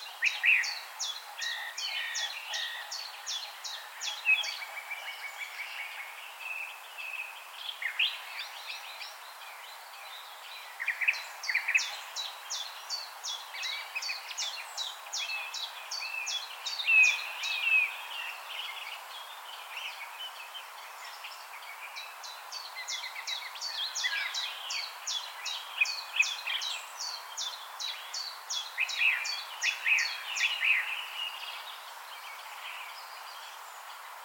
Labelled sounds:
Song Thrush (Turdus philomelos)
- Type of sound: song